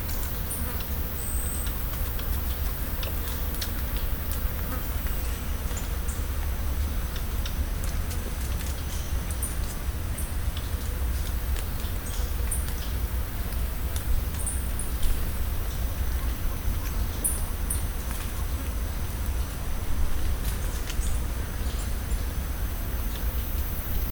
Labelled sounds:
Grey-headed Tanager (Eucometis penicillata)
- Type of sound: call